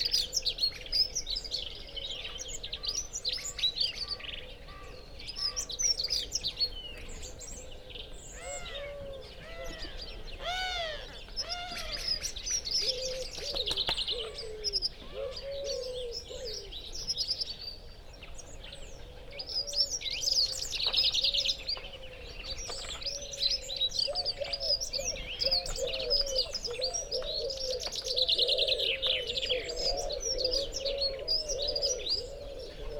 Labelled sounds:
Dunnock (Prunella modularis)